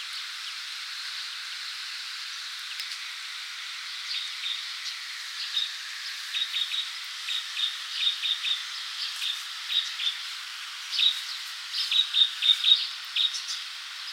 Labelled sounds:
Red Crossbill (Loxia curvirostra)
- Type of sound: call